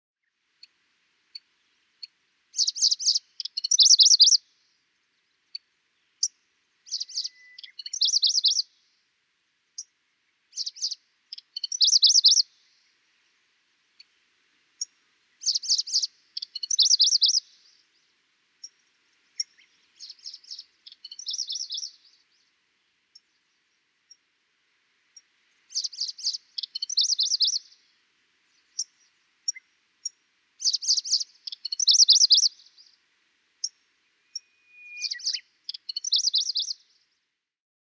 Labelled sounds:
Styan's Grasshopper Warbler (Helopsaltes pleskei)
- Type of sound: song
- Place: Izu Cape, Miyakejima, Japan
- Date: 2015-05-21 6:30